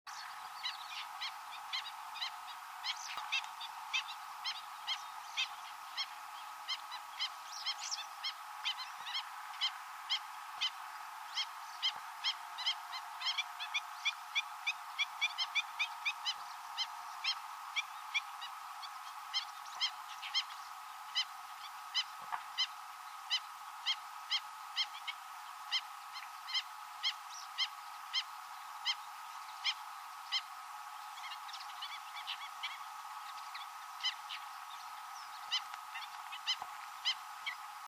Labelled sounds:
Black-winged Stilt (Himantopus himantopus)
- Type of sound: begging call, call
- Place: brazo del este, sevilla, andalucía, Spain
- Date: 2015-08-01
- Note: El ecosistema consiste en un mosaico de cultivos de arroz y su sistema de irrigación consistente en una serie de canales cubiertos de vegetación palustre y con una gran diversidad faunística. También hay zonas áridas y eriales